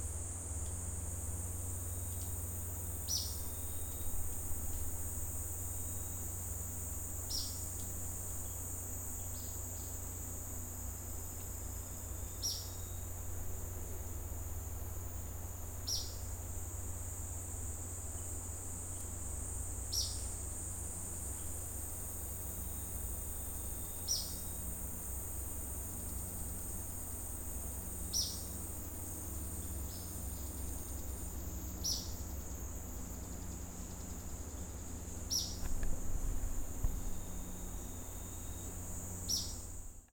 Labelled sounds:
Ornate Flycatcher (Myiotriccus ornatus)
- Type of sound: song